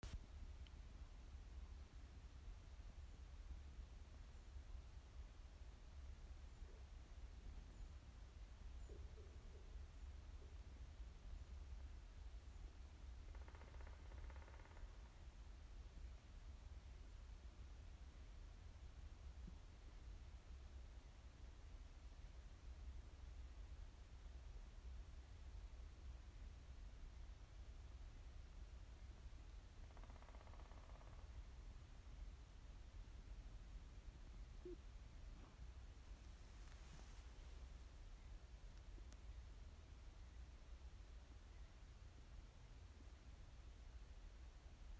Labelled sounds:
Black Woodpecker (Dryocopus martius)
- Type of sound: drumming
- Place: Visteby, Uppsala, Uppsala län, Sweden
- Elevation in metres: 30
- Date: 2020-01-10 14:30
- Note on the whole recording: sec 13 and again sec 30